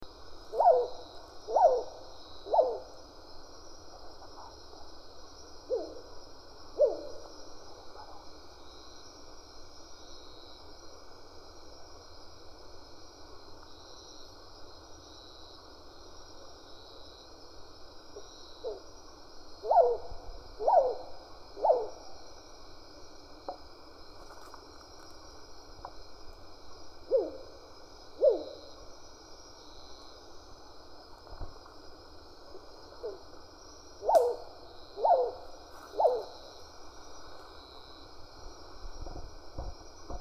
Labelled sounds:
Mottled Owl (Strix virgata)
- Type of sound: call
- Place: Los Flores, Tepecoyo, La Libertad, El Salvador
- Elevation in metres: 500
- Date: 2013-02-09 10:00